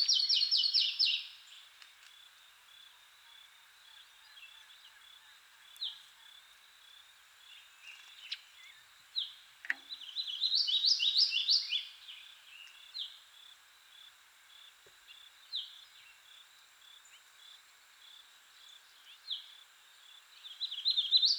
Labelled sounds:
Painted Whitestart (Myioborus pictus)
- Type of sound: song